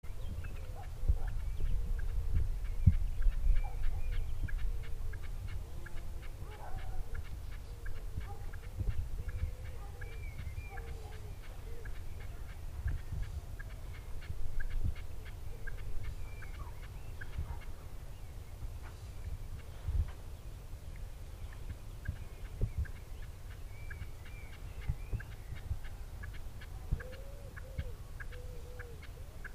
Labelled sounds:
Red-legged Partridge (Alectoris rufa)
- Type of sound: song
- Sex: male
- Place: lora del río, sevilla, andalucía, Spain
- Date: 2014-03-08
- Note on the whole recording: Near night. Two type songs of male. My family in background. Mediterranean mixed forest with much bushes too. Dos tipos de canto de un macho casi de noche. de fondo mi familia. Bosque mediterráneo de pinos, alcornoques y encinas con abundante matorral de jara, mirto y otras especies